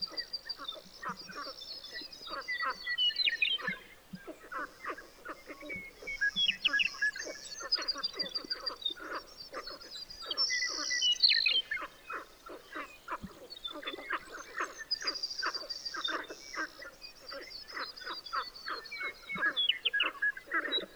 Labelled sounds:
Sharp-tailed Grouse (Tympanuchus phasianellus)
- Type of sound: lek display